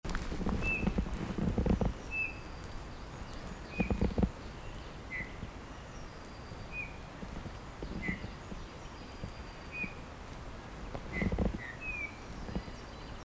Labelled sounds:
Eurasian Bullfinch (Pyrrhula pyrrhula)
- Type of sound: song
- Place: Lörrach (near Schönau im Schwarzwald), Freiburg, Baden-Württemberg, Germany
- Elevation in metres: 750
- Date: 2021-04-17 10:23